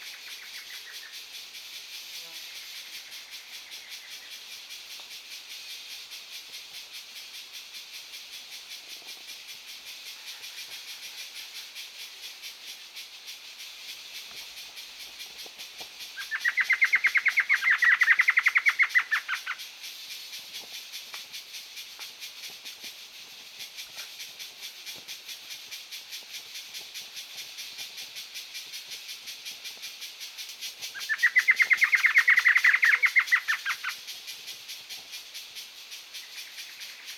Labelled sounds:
Large-billed Antwren (Herpsilochmus longirostris)